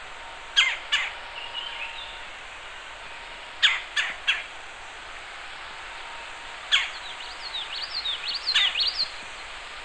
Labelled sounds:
Red-bellied Woodpecker (Melanerpes carolinus)
- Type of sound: call
- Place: Sequoyah NWR, OK, United States
- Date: 1998-04-10 07:00
- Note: ID certainty 100%. (Archiv. tape 72 side B track 15 seq. A)